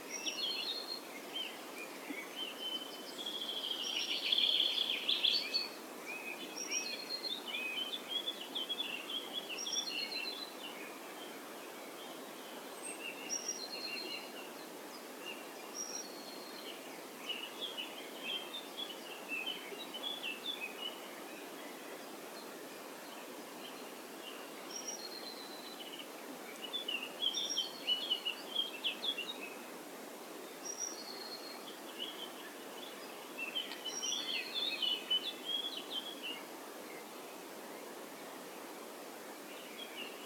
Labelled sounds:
Eurasian Blue Tit (Cyanistes caeruleus)